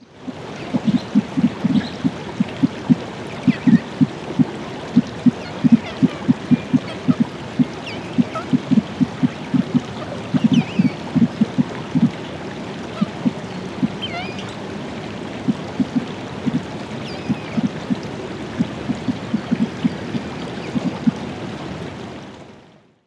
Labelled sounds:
Tasmanian Nativehen (Tribonyx mortierii)
- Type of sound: call
- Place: Liffey, Tasmania, Australia
- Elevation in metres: 440
- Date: 2014-11-21 07:30
- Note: Low freq drumming calls and grunts from a family group